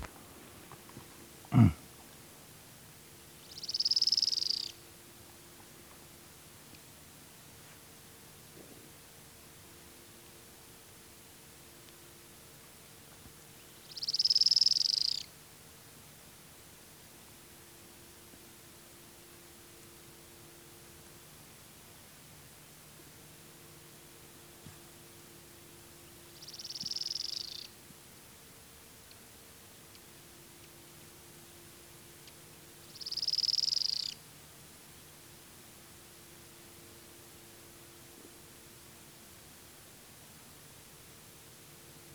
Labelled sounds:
Streak-backed Canastero (Asthenes wyatti)